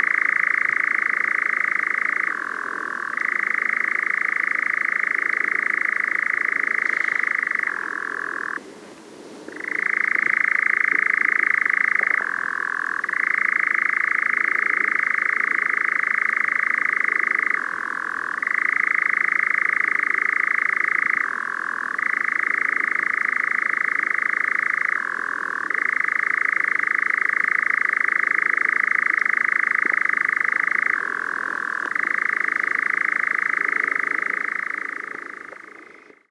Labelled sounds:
European Nightjar (Caprimulgus europaeus)
- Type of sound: song